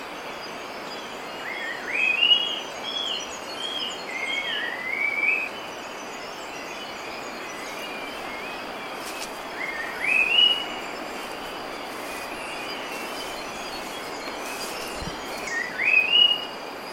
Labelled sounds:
Sulawesi Babbler (Pellorneum celebense)
- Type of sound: song
- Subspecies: celebense
- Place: Gunung Ambang, Sulawesi, Indonesia
- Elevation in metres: 1300
- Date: 2013-09-24 08:30